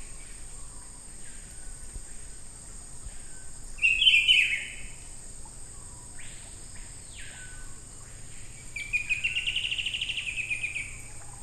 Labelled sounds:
Lawrence's Thrush (Turdus lawrencii)
- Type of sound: song